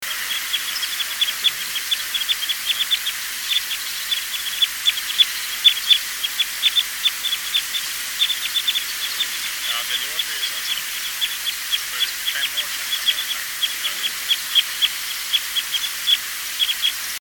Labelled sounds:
Parrot Crossbill (Loxia pytyopsittacus)
- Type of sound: flight call
- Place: Örudden, Torö, Sweden
- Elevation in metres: 0
- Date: 2020-09-20 08:50